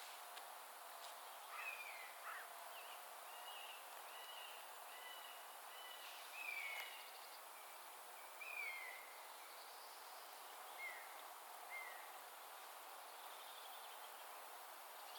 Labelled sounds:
Eurasian Jay (Garrulus glandarius)
- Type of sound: call, mimicry
- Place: Freiburg im Breisgau, Freiburg, Baden-Württemberg, Germany
- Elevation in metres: 220
- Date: 2015-03-03 11:30